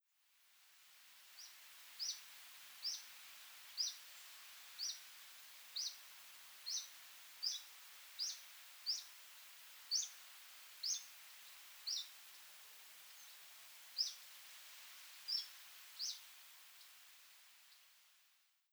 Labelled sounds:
Common Chiffchaff (Phylloscopus collybita)
- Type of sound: call
- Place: Sentina Natural Regional Reserve, San Benedetto del Tronto, AP, Italy
- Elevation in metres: 0
- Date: 2017-10-06 14:30
- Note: Calling from bushes along the seaside